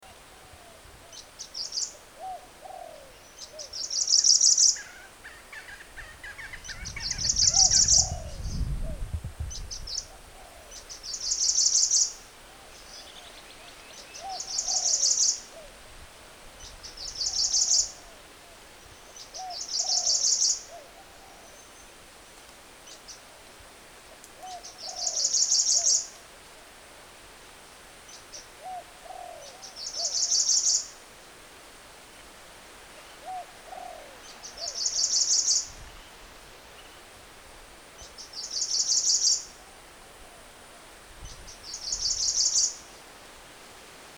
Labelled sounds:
Grey-breasted Prinia (Prinia hodgsonii)
- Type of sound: song
- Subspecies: erro
- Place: Andong Bor Community Forest, Oddar Meanchey Province, Cambodia
- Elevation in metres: 60
- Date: 2010-11-08 09:20